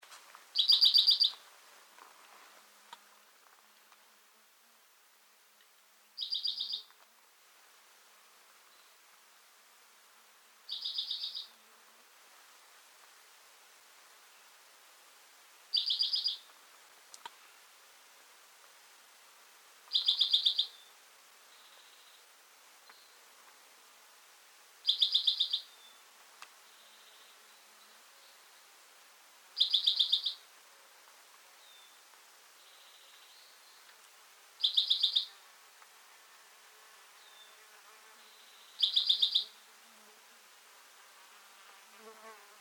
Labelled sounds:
Spotted Towhee (Pipilo maculatus)
- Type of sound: call, song
- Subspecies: falcinellus
- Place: Sage Flats Road, Inyo, California, United States
- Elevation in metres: 1800
- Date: 2000-06-17 06:50
- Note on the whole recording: Individual No 5 recorded on this date; Olancha Pass Trailhead; a short, hard trill